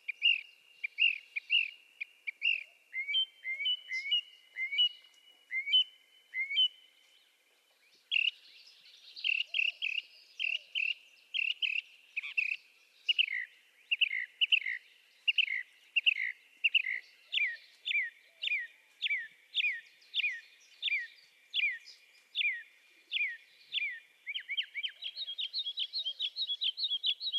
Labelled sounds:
Northern Mockingbird (Mimus polyglottos)
- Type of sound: song